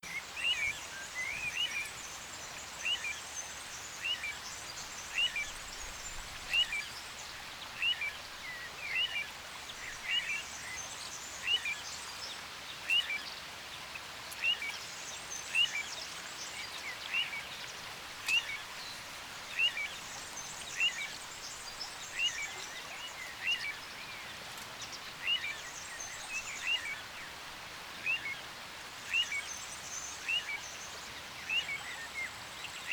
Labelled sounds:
Little Ringed Plover (Charadrius dubius)
- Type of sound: song
- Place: Foce del Tordino, TE, Italy
- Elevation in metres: 0
- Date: 2017-06-05 14:00
- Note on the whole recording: Singing on its breeding ground, among stones on the riverbank